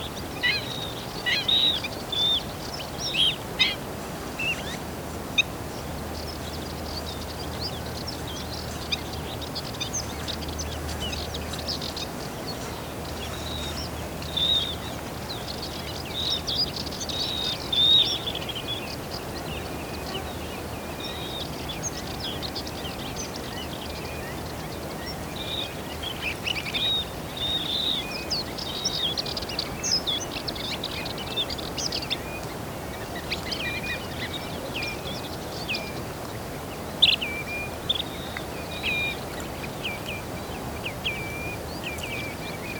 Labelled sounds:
Dunlin (Calidris alpina)
- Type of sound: call, flight call
- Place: Salinas da Ribeira do Almargem, Tavira, Faro, Portugal
- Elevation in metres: 0
- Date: 2020-05-03 20:38